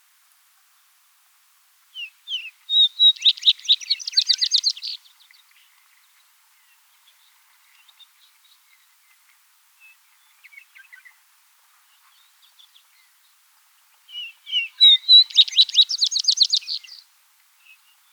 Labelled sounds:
Vesper Sparrow (Pooecetes gramineus)
- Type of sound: song
- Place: Leahy Cutoff Road, Douglas County, Washington, United States
- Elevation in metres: 650
- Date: 2020-03-21 07:00